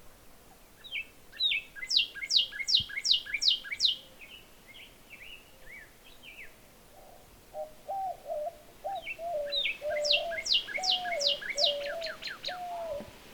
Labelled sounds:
Northern Cardinal (Cardinalis cardinalis)
- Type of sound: song